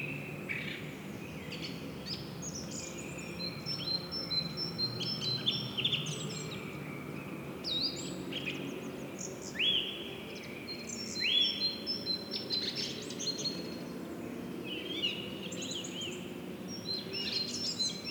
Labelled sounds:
Song Thrush (Turdus philomelos)
- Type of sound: song